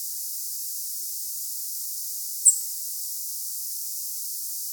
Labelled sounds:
Savannah Sparrow (Passerculus sandwichensis)
- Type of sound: nocturnal flight call
- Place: Rahway, Union County, New Jersey, United States
- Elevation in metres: 10
- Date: 2021-04-20 01:00